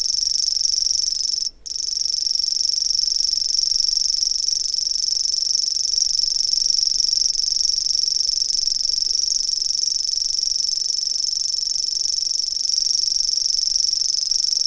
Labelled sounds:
Common Grasshopper Warbler (Locustella naevia)
- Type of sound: song